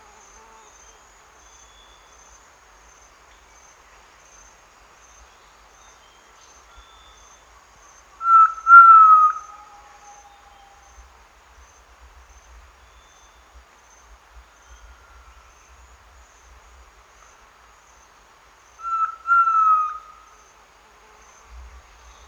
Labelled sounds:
Ochre-striped Antpitta (Grallaria dignissima)
- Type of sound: song